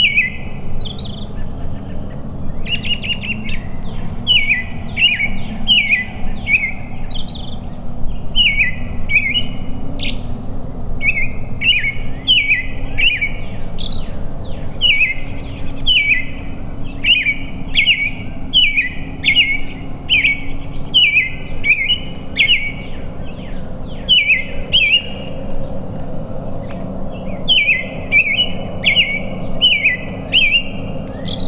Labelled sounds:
American Robin (Turdus migratorius)
- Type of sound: song